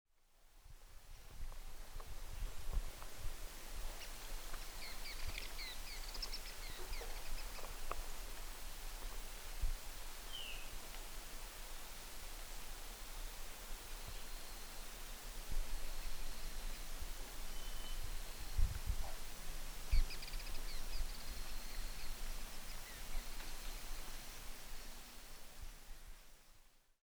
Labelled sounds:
Spot-fronted Swift (Cypseloides cherriei)
- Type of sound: call
- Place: Nariño; La Planada, near visitor's center, Colombia
- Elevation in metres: 1800
- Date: 2016-08-20 17:30